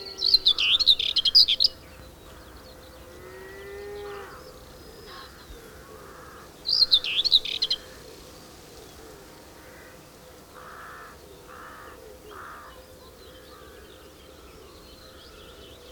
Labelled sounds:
Common Whitethroat (Curruca communis)
- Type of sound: song